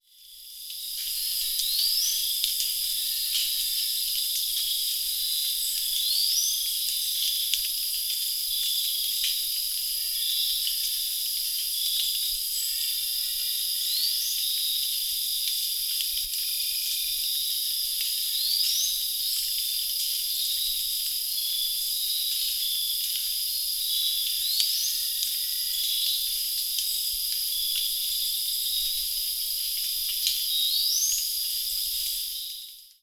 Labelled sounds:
Blue-rumped Manakin (Lepidothrix isidorei)
- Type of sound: call
- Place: Wild Sumaco Lodge, Cantón Archidona, Napo, Ecuador
- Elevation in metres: 1500
- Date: 2024-03-07 18:13